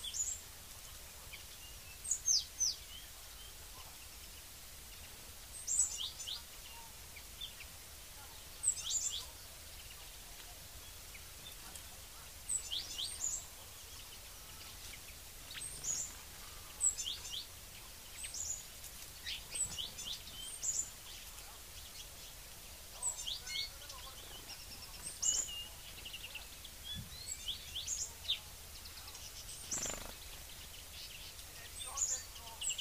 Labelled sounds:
Common Linnet (Linaria cannabina)